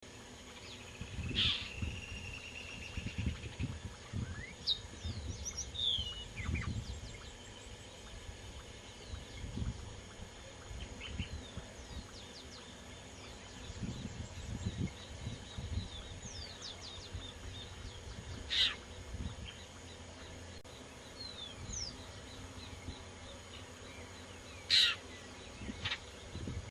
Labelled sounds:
Variable Oriole (Icterus pyrrhopterus)
- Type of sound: call, song
- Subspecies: pyrrhopterus
- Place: Minas, Uruguay
- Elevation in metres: 00
- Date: 2006-10-29 15:06
- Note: Imitating Mimus Saturninus's alarm calls